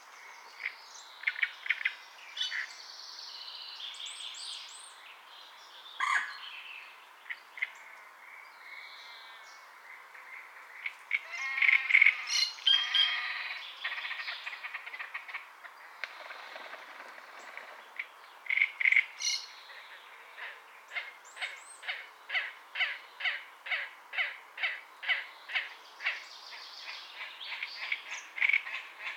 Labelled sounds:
Great Reed Warbler (Acrocephalus arundinaceus)